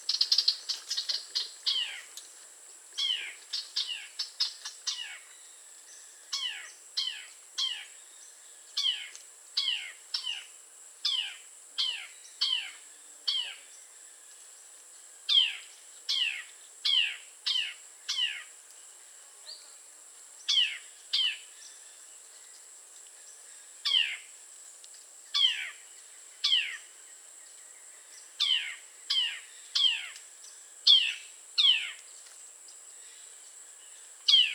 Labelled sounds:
Moustached Wren (Pheugopedius genibarbis)
- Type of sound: call
- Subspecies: juruanus
- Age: adult
- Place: Área Protegida y Reserva Natural Aquicuana, near Riberalta, Bolivia
- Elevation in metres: 140
- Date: 2023-10-20 10:35
- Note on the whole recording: not seen, low in bamboo along the edge of the track in disturbed forest